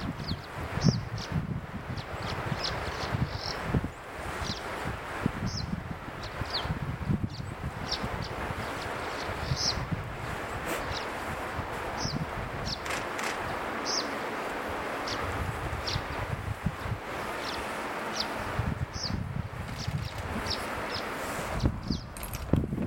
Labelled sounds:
Brown-bellied Swallow (Orochelidon murina)